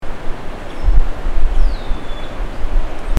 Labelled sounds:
Red-bellied Grackle (Hypopyrrhus pyrohypogaster)
- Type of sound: call
- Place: La Estrella, Antioquia, Colombia
- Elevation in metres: 2100
- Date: 2017-07-05 16:00
- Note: same flock as XC465697. but some minutes later